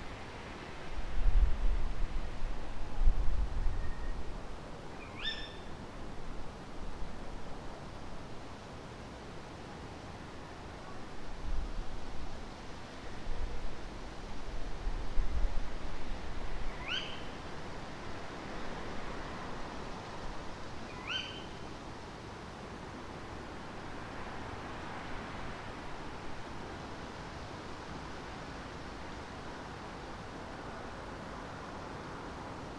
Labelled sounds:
Tawny Owl (Strix aluco)
- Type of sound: call